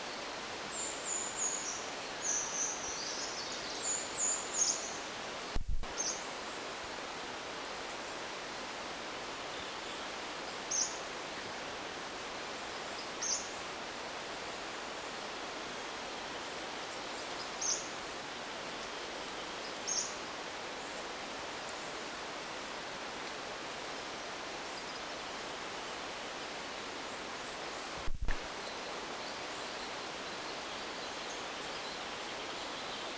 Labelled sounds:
Madagascar Mannikin (Lepidopygia nana)
- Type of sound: call